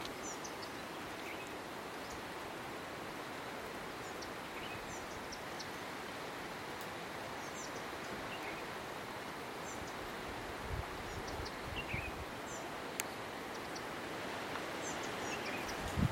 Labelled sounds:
Spotted Flycatcher (Muscicapa striata)
- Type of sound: call
- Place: Graaff-Reinet, Western District, Eastern Cape, South Africa
- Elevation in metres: 900
- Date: 2014-11-15 04:30
- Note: Bird seen calling from an Acacia Karoo tree